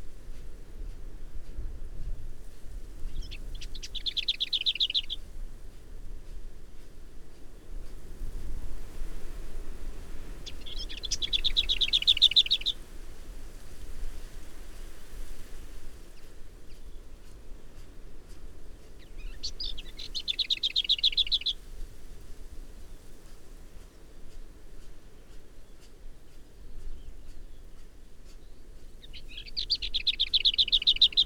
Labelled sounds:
Lesser Whitethroat (Curruca curruca)
- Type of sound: song